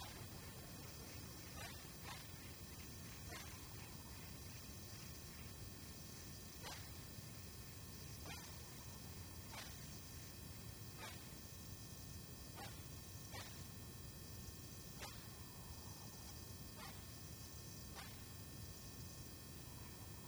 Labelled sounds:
Halmahera Paradise-crow (Lycocorax pyrrhopterus)
- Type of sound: call